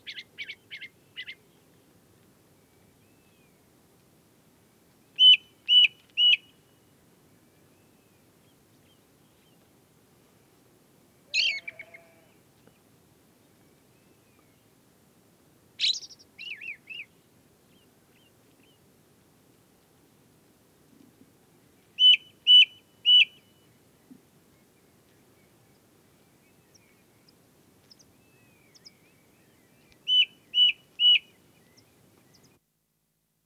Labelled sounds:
Ring Ouzel (Turdus torquatus)
- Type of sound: song